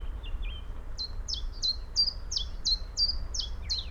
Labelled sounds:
Common Chiffchaff (Phylloscopus collybita)
- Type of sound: song
- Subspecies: collybita
- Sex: male
- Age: adult
- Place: Ryedale District (near West Lutton), North Yorkshire, England, United Kingdom
- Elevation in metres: 80
- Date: 2023-04-26 06:21